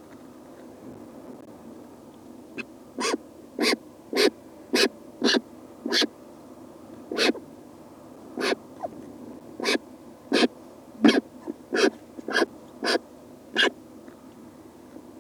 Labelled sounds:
Snow Petrel (Pagodroma nivea)
- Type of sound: call